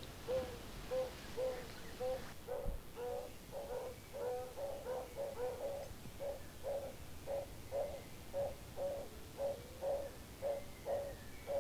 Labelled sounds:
Narina Trogon (Apaloderma narina)